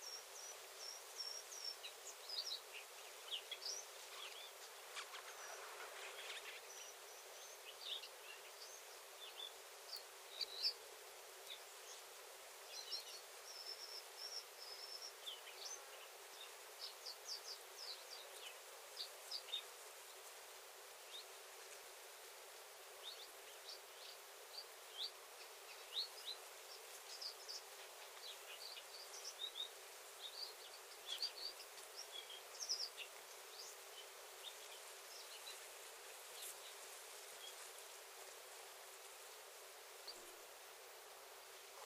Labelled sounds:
Bluethroat (Luscinia svecica)
- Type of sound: subsong